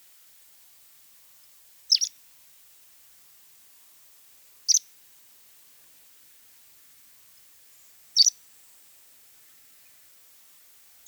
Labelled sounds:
Horned Lark (Eremophila alpestris)